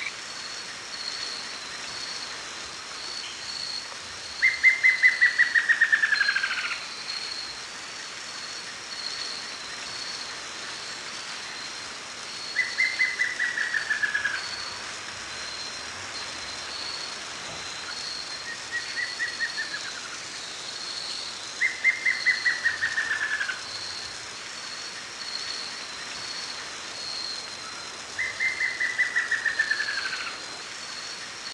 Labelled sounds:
Plain Antvireo (Dysithamnus mentalis)
- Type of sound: song